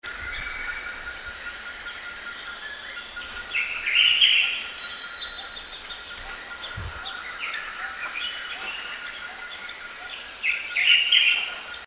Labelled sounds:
Red-tailed Greenbul (Criniger calurus)
- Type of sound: song
- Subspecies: calurus
- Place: Lake Barombi Mbo, Cameroon
- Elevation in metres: 700
- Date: 2012-03-28